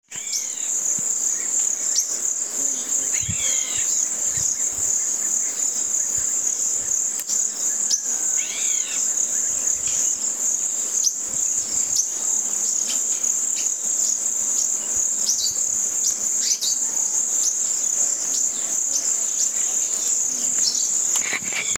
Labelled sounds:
White-tailed Blue Flycatcher (Elminia albicauda)
- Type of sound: call
- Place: Kibungo area, Rwanda
- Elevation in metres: 1550
- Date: 2010-10-09 13:30
- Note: Call is the very fine high-pitched call. Several other species can be heard